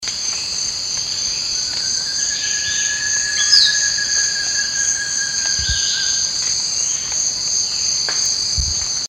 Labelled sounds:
Buff-throated Woodcreeper (Xiphorhynchus guttatus)
- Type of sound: song
- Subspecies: guttatoides
- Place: Orellana: 'Maxus' road km 37 (27 km SSE Pompeya), Ecuador
- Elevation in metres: 250
- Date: 1994-11-04 07:35